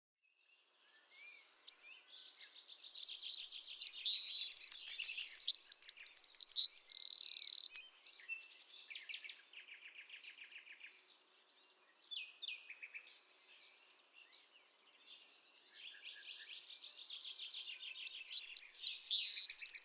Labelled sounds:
Eurasian Wren (Troglodytes troglodytes)
- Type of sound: song
- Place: Arcos, Estremoz, Évora, Portugal
- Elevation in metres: 420
- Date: 2018-05-04 06:30